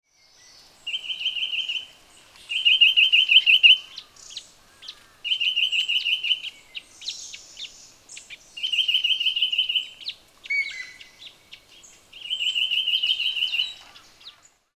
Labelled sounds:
White-tailed Nuthatch (Sitta himalayensis)
- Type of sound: call
- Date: 2019-04-20 5:56